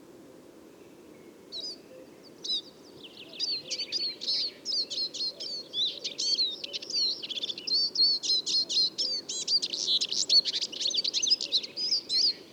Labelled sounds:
Eurasian Siskin (Spinus spinus)
- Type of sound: song
- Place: Kuusamo, Koillismaa, Northern Ostrobothnia, Finland
- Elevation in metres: 320
- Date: 2008-06-04 04:33